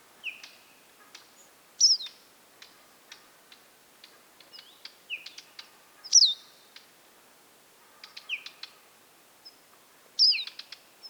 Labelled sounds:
Western Yellow Wagtail (Motacilla flava)
- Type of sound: alarm call